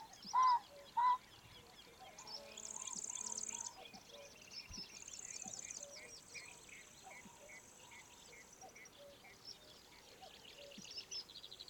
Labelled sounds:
Brown-cheeked Rail (Rallus indicus)
- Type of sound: song